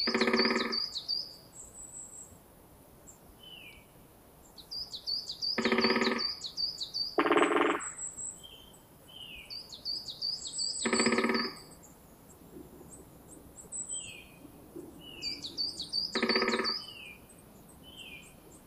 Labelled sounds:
Great Spotted Woodpecker (Dendrocopos major)
- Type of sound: drumming